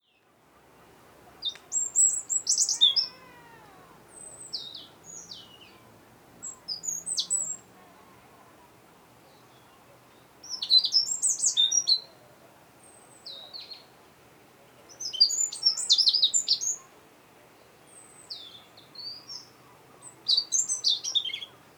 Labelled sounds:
European Robin (Erithacus rubecula)
- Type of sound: imitation, song
- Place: Iles du Frioul, Marseille, Bouches-du-Rhône, Provence-Alpes-Côte d'Azur, France
- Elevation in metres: 10
- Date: 2015-10-31 14:30
- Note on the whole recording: This bird's song includes an imitation of Eurasian Wren (Troglodytes troglodytes)'s song High-pass filter (500Hz, 6dB)